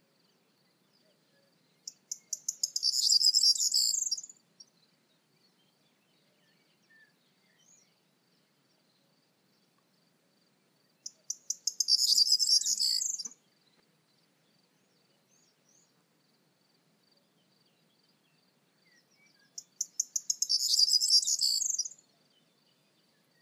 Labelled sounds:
Corn Bunting (Emberiza calandra)
- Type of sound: song